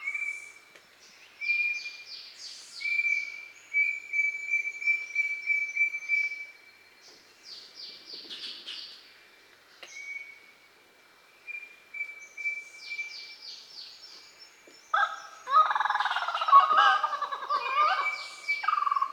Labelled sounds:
Grey-headed Robin (Heteromyias cinereifrons)
- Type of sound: song